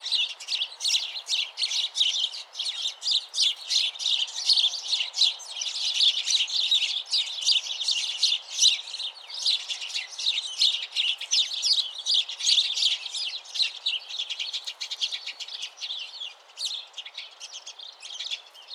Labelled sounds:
House Sparrow (Passer domesticus)
- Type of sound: call
- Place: Umeå stad, Västerbottens län, Sweden
- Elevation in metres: 10
- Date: 2017-10-22 09:30